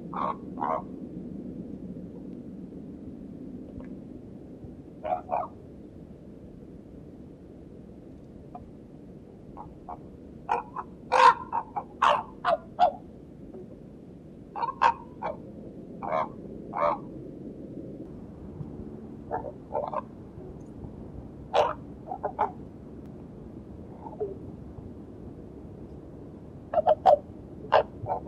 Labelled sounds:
Northern Raven (Corvus corax)
- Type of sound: song